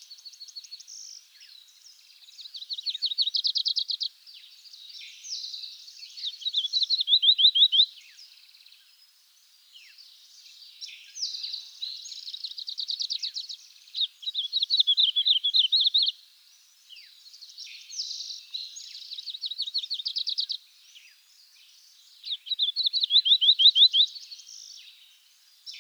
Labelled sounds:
Painted Whitestart (Myioborus pictus)